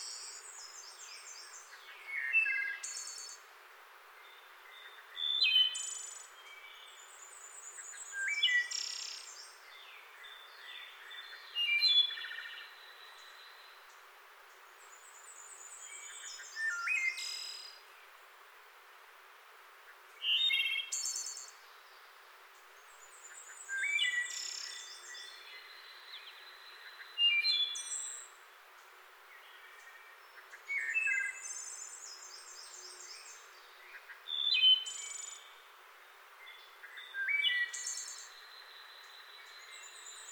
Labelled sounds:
Wood Thrush (Hylocichla mustelina)
- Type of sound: song